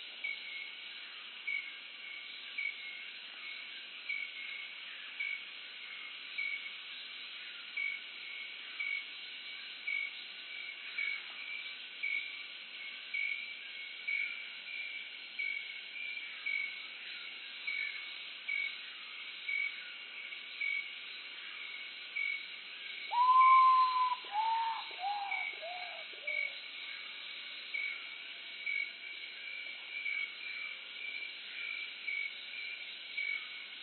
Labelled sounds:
Common Potoo (Nyctibius griseus)
- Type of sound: song